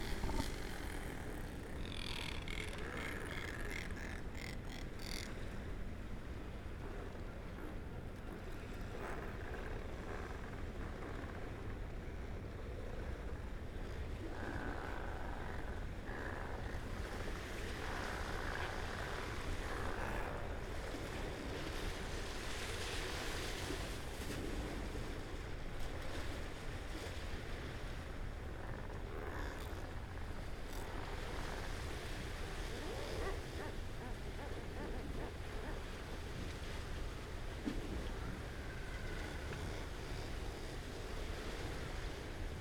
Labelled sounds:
Razorbill (Alca torda)
- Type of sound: call
- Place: Marloes and St. Brides, Pembrokeshire, Wales, United Kingdom
- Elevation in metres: 10
- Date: 2016-05-16 17:38